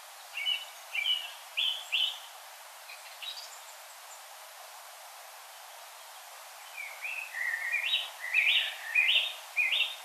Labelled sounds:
Song Thrush (Turdus philomelos)
- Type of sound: song